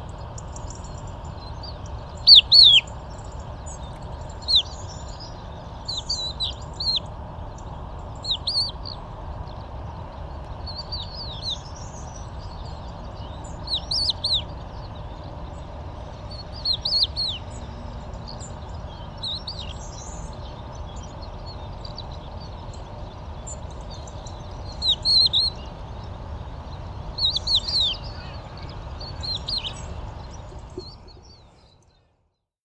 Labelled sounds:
Crested Lark (Galerida cristata)
- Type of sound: call